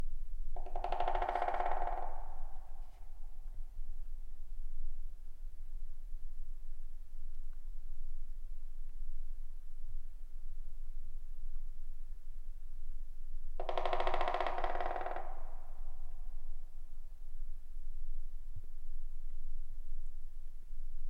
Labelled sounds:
White-backed Woodpecker (Dendrocopos leucotos)
- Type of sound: drumming
- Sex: male
- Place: Sanok (near Niebieszczany), sanocki, Województwo podkarpackie, Poland
- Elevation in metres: 440
- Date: 2018-03-24 14:00
- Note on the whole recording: on poplar